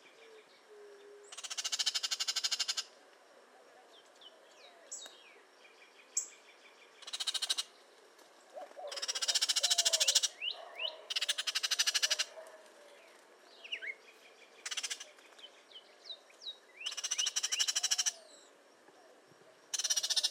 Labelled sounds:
Streak-backed Oriole (Icterus pustulatus)
- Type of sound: call